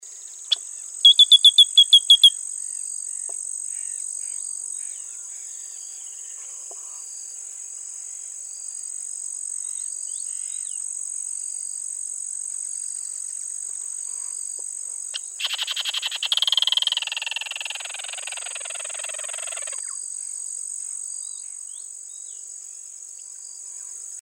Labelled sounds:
Grey-breasted Crake (Laterallus exilis)
- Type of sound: call, song
- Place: Pousada Caiman, Miranda, MS, Brazil
- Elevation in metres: 120
- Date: 2006-07-04 09:30
- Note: Score for first call